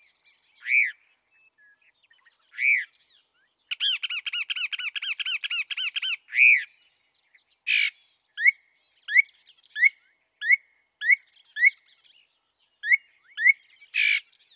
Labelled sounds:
Northern Mockingbird (Mimus polyglottos)